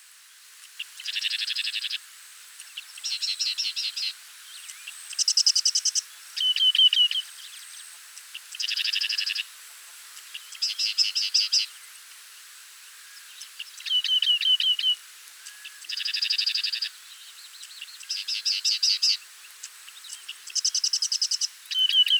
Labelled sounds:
Grass Wren (Cistothorus platensis)
- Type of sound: song
- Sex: male
- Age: adult
- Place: road to Piñetas, Mamore, Beni Department, Bolivia
- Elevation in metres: 160
- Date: 2024-01-12 08:21